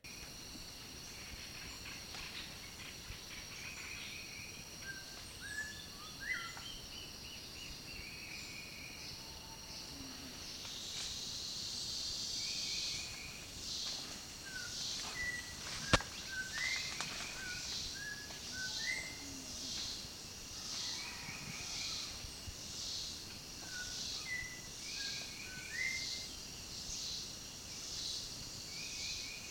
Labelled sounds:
Sooty Ant Tanager (Habia gutturalis)
- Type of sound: song
- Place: Cundinamarca, Yacopí, El Monte del Diablo, Colombia
- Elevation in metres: 1200
- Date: 1994-11-01